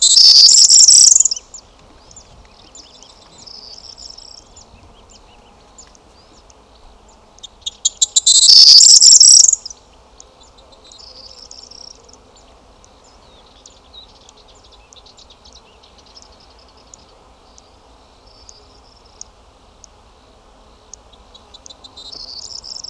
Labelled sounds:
Corn Bunting (Emberiza calandra)
- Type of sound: song